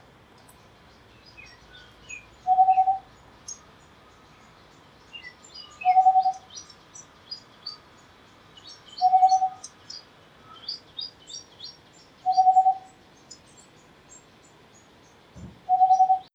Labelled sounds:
Tropical Boubou (Laniarius major)
- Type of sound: call
- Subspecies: ambiguus
- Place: Near Kabete Springs, Lower Kabete, Nairobi County, Kenya
- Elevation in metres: 1800
- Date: 2020-03-31 15:26
- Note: Bird calling in wooded garden near remnant forest. Recording extracted from camera video. Amplified and noise reduction used to reduce traffic noise using Audacity